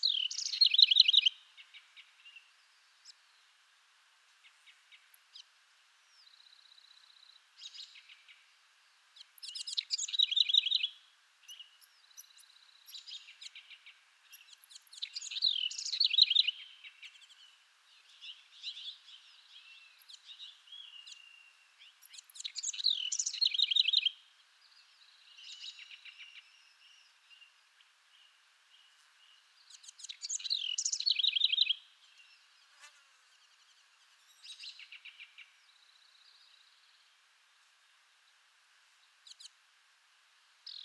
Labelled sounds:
House Wren (Troglodytes aedon)